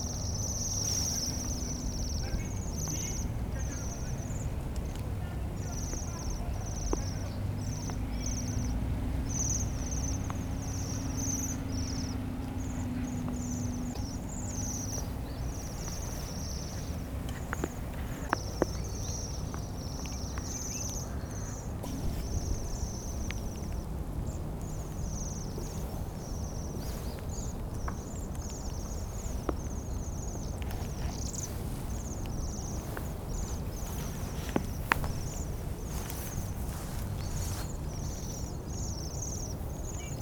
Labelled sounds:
Bohemian Waxwing (Bombycilla garrulus)
- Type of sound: call